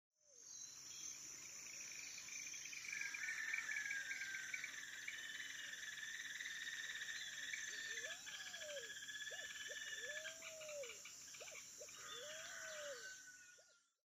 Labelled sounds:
Plain-brown Woodcreeper (Dendrocincla fuliginosa)